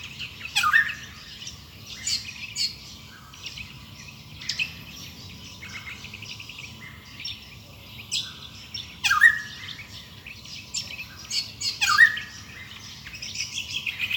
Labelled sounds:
Little Friarbird (Philemon citreogularis)
- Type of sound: dawn song